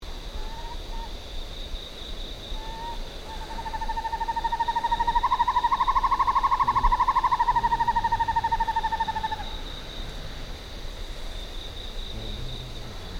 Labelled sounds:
Asian Barred Owlet (Glaucidium cuculoides)
- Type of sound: song
- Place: Nameri National Park, Assam, India
- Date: 2009-02-07